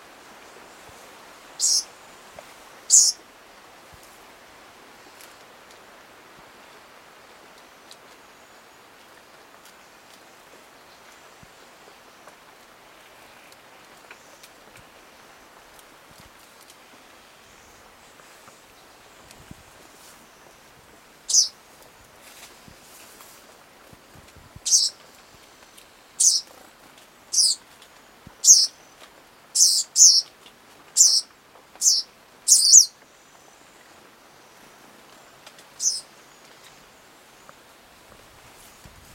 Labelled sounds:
Newton's Sunbird (Anabathmis newtonii)